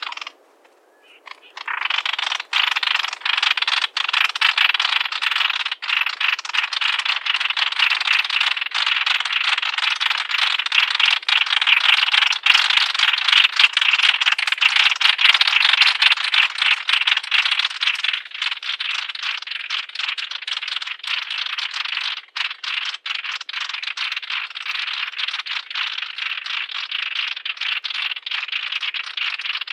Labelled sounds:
Plain-tailed Wren (Pheugopedius euophrys)
- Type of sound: call
- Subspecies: longipes
- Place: Baeza, Quijos, Napo, Ecuador
- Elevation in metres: 2200
- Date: 2016-02-01 12:30
- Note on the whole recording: may be in response to plain-tailed wren song playback; lower-pitched than similar sepia-brown